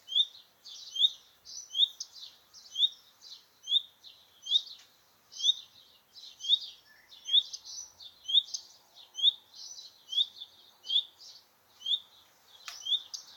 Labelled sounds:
Common Redstart (Phoenicurus phoenicurus)
- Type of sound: begging call
- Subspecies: phoenicurus
- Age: nestling
- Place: Basel, Basel-Stadt, Basel-Stadt, Switzerland
- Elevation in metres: 260
- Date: 2023-06-01 08:30
- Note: juveniles in nest (not seen, age not clear), adults seen ;-)